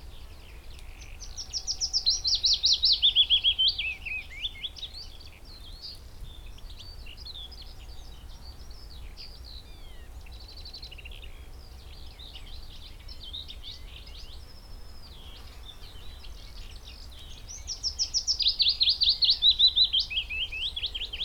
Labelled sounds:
Willow Warbler (Phylloscopus trochilus)
- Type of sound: song